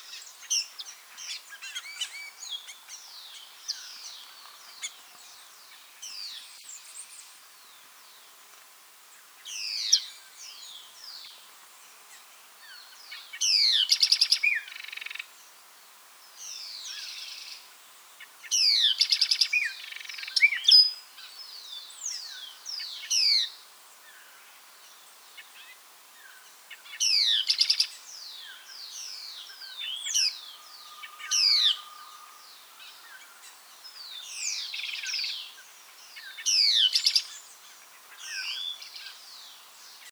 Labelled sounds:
Black-and-white Seedeater (Sporophila luctuosa)
- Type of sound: song